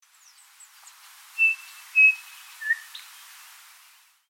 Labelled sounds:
Chinspot Batis (Batis molitor)
- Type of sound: song
- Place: Port Alfred, Western District, Eastern Cape, South Africa
- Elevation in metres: 0
- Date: 2016-06-29 08:13